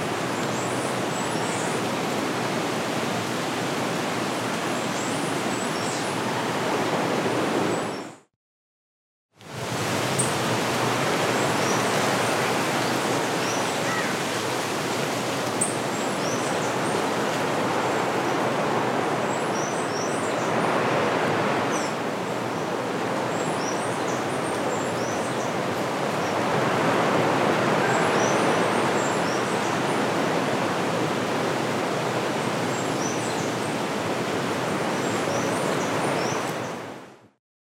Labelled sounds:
Barred Antshrike (Thamnophilus doliatus)